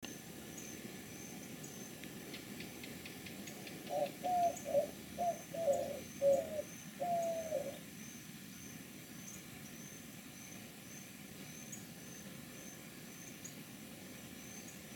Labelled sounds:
White-winged Dove (Zenaida asiatica)
- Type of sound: song
- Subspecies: australis
- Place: La Ensenada, Costa Rica
- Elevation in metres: 10
- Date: 2017-11-20 17:00